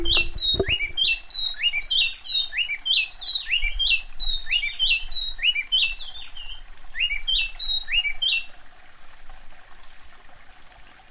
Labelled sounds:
Grey-breasted Wood Wren (Henicorhina leucophrys)
- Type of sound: song
- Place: San Andrés de Cuerquía, Antioquia, Colombia
- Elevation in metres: 2600
- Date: 2016-04-19 08:00